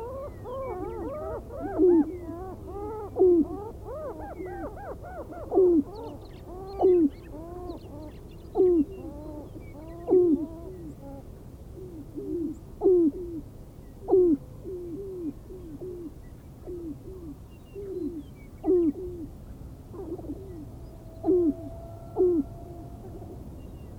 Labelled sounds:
Sharp-tailed Grouse (Tympanuchus phasianellus)